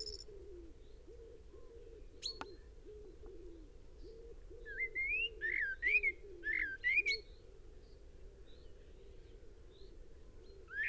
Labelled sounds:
Common Blackbird (Turdus merula)
- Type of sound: song